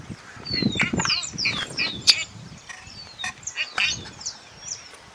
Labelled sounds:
White-faced Ibis (Plegadis chihi)
- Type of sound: flight call
- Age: adult
- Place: Bagé, State of Rio Grande do Sul, Brazil
- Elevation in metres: 240
- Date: 2021-11-06 5:44